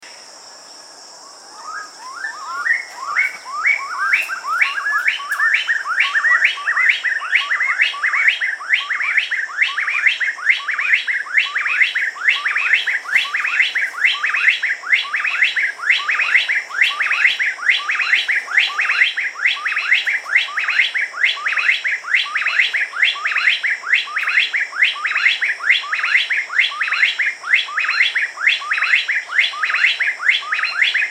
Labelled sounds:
Stone Partridge (Ptilopachus petrosus)
- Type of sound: song
- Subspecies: petrosus
- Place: Shai Hills Reserve, Ghana
- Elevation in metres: 80
- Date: 2016-04-19